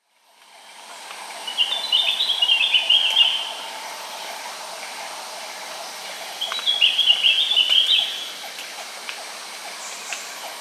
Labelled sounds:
Spectacled Bulbul (Ixodia erythropthalmos)
- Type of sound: song
- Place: Sri Phang Nga National Park, Khura Buri, Chang Wat Phang-nga, Thailand
- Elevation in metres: 70
- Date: 2016-04-14 07:30